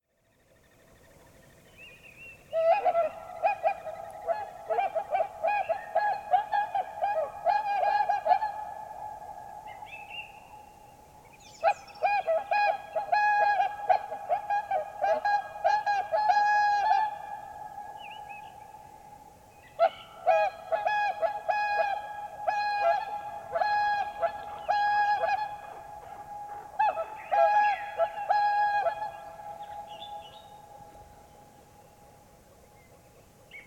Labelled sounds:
Whooper Swan (Cygnus cygnus)
- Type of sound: call
- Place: Malå Municipality, Västerbottens län, Sweden
- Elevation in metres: 380
- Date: 2020-05-25 23:00